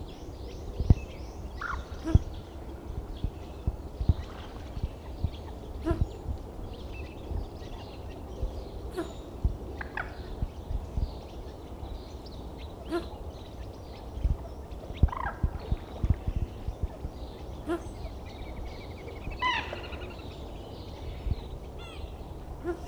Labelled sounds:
Common Moorhen (Gallinula chloropus)
- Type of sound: alarm call